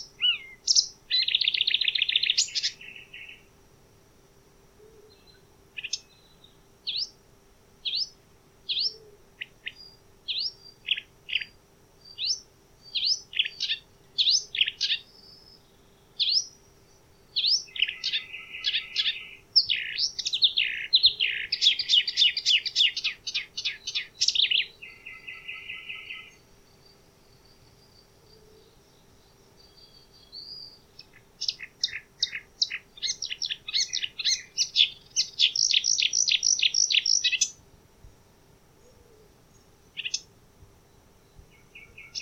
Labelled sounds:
Marsh Warbler (Acrocephalus palustris)
- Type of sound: song